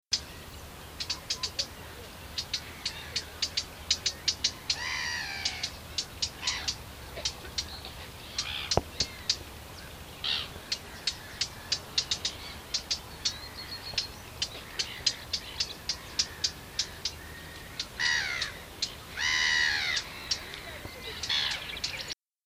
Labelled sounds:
Eurasian Blackcap (Sylvia atricapilla)
- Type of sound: alarm call
- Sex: female, male
- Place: Le Teich, Gironde, Aquitaine, France
- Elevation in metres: 0
- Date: 2013-06-14 13:00
- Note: Birds calling from thick vegetation along the shore of a small lagoon in a delta. Two Black Kites were circling above the area. The Blackcaps were calling while hopping from branch to branch inside a bush